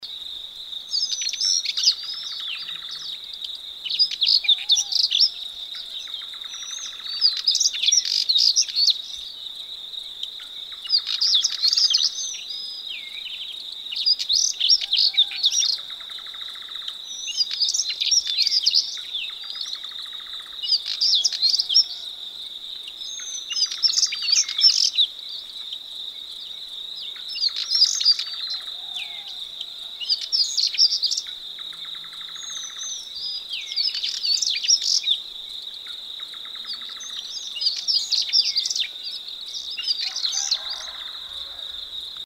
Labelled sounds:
Madagascar Stonechat (Saxicola sibilla)
- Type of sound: song
- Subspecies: sibilla
- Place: Andasibe, Perinet, Toamasina, Madagascar
- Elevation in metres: 950
- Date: 2013-11-06 04:45